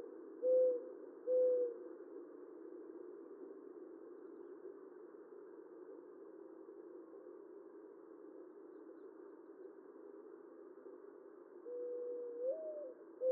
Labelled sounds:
Mourning Dove (Zenaida macroura)